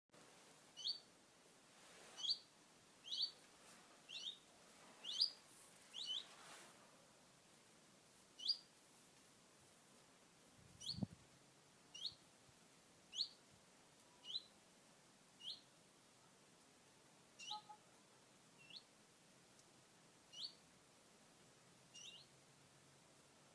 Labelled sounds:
Willow Warbler (Phylloscopus trochilus)
- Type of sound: call
- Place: Gedser, Gedser bird observatory and ringing station (GFU), Denmark
- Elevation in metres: 0
- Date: 2015-08-09 13:30